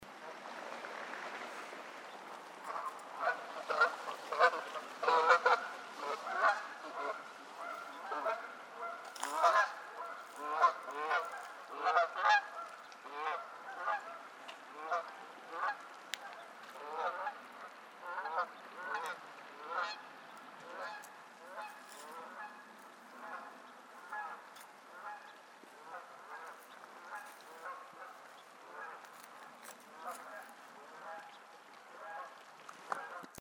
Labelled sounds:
Canada Goose (Branta canadensis)
- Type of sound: call
- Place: New River St Pk, Ashe Co, NC, United States
- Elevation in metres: 800
- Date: 2008-01-05 12:45
- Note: Natural alarm calls from a pair that flew off down the river